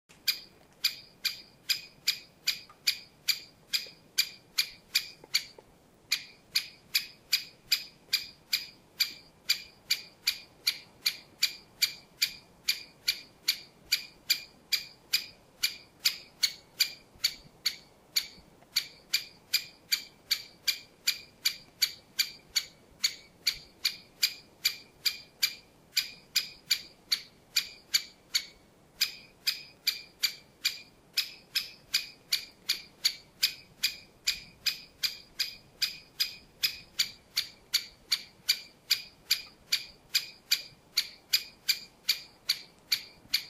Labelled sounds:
Great Spotted Woodpecker (Dendrocopos major)
- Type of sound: alarm call
- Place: Brandenburg (near Heidesee), Brandenburg, Germany
- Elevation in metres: 40
- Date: 2017-02-09 08:25